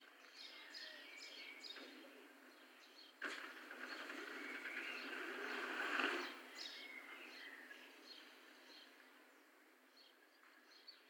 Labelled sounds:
Common Blackbird (Turdus merula)
- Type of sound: call, song
- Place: Bobingen / Schwettinger -in Bayern, Germany
- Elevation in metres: 516
- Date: 2021-05-13